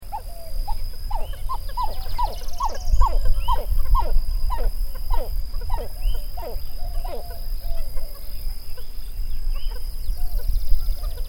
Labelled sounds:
Pied-billed Grebe (Podilymbus podiceps)
- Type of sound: song
- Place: Laguna Cartagena WR, Lajas, Puerto Rico
- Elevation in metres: 10
- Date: 2014-03-10 08:30
- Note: The classic whinnying song, although not exactly full-throated. Habitat is wetland reserve amid dry tropical forest/agricultural area